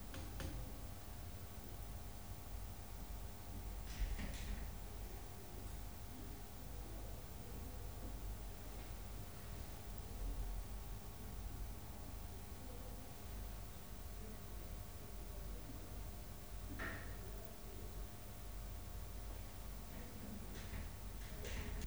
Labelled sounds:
Paros Bright Bush-cricket (Poecilimon paros)
- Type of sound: calling song
- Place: Kiklades, Paros, oberh. Lefkes, Greece
- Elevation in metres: 550
- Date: 1991-07-01